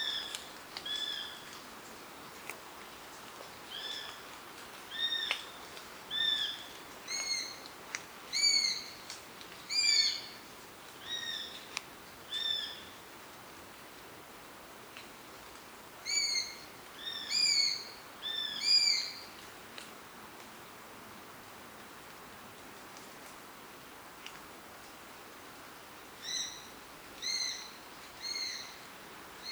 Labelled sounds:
Eurasian Sparrowhawk (Accipiter nisus)